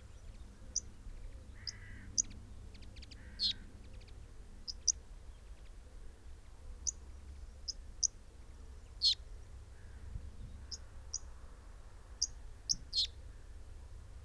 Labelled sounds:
Corn Bunting (Emberiza calandra)
- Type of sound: call